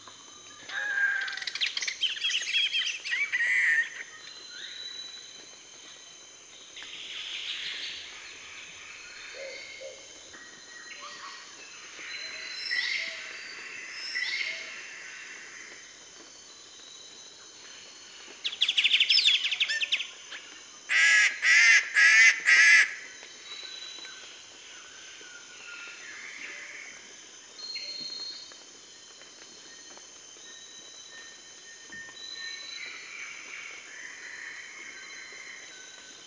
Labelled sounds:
Standardwing (Semioptera wallacii)
- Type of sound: song